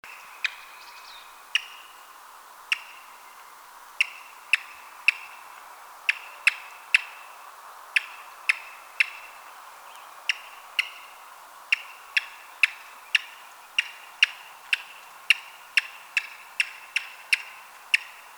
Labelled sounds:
Black-backed Woodpecker (Picoides arcticus)
- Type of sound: call
- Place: Mammoth Lakes, Mono County, California, United States
- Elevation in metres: 2300
- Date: 2015-05-20 10:03